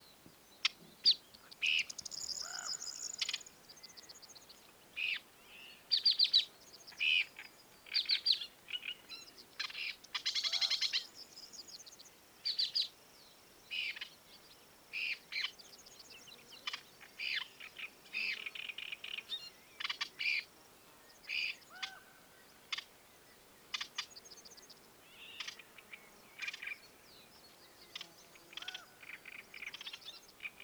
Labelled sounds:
Sedge Warbler (Acrocephalus schoenobaenus)
- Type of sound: call, song
- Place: Gmina Góra (near Radosław), Góra County, Lower Silesian Voivodeship, Poland
- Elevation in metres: 80
- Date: 2023-06-19 19:00